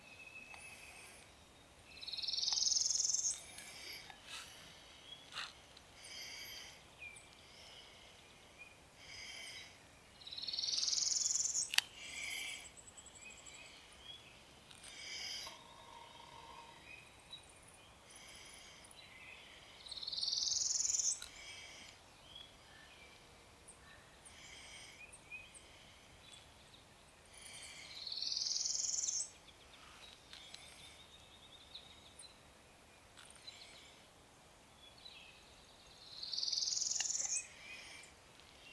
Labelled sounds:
Northern Parula (Setophaga americana)
- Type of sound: song
- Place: Miami Township (near Cleves), Hamilton County, Ohio, United States
- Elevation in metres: 240
- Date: 2021-04-26 09:18